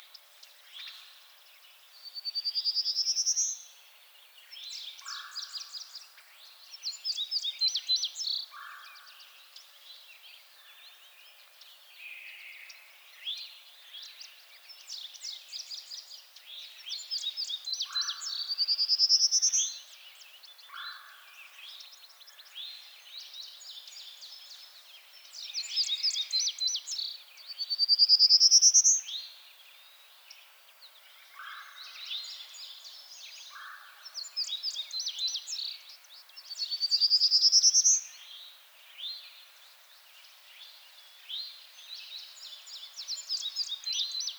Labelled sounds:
Prairie Warbler (Setophaga discolor)
- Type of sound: song
- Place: GWNF, Road 374, Shenandoah County, Virginia, United States
- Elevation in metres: 650
- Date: 2023-05-15 10:30